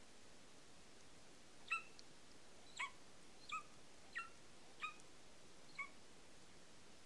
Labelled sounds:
Golden Eagle (Aquila chrysaetos)
- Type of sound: begging call
- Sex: female
- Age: adult
- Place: Umeå, Umeå Municipality, Västerbottens län, Sweden
- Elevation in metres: 10
- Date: 2023-02-25 08:00
- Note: A series of unmodified begging calls from an adult Golden Eagle during early breeding, probably during prelaying/nest-building. Based on the role of parents during breeding, it's likely the female who is begging for food from the male. Territory code: Ume02AC; coordinates given are not for that site but for the center of Umeå municipality. The recording was made within <100 m from the nest; recorder being deployed in October 2022 with delayed start date until 15 February 2023. Habitat: small hill with coniferous forest of pine (Pinus sylvestris) and spruce (Picea abies), altidude: approx. 290 m asl